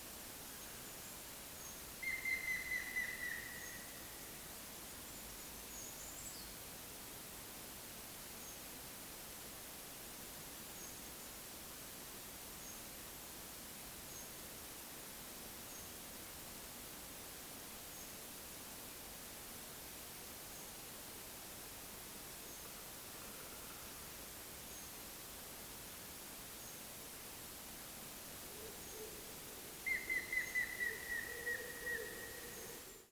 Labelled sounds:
Grey-headed Woodpecker (Picus canus)
- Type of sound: song